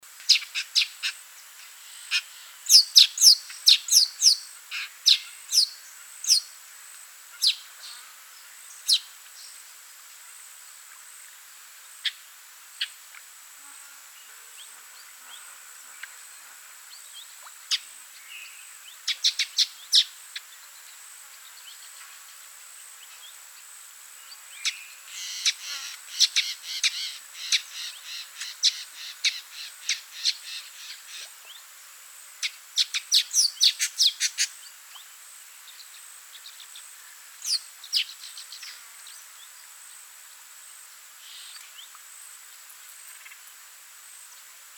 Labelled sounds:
Northern Masked Weaver (Ploceus taeniopterus)
- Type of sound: song
- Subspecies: taeniopterus
- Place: Robert's Camp, Lake Baringo, Kenya
- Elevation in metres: 1000
- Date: 2018-11-20 10:41